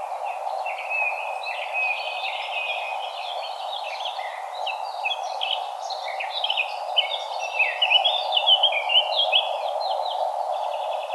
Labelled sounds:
Eurasian Blackcap (Sylvia atricapilla)
- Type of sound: song